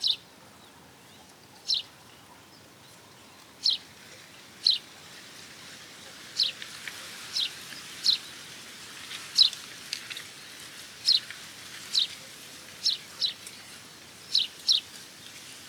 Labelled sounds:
House Sparrow (Passer domesticus)
- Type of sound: call